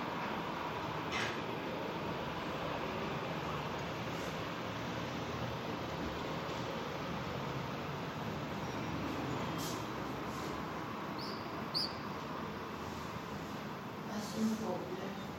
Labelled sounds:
Common Swift (Apus apus)
- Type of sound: duet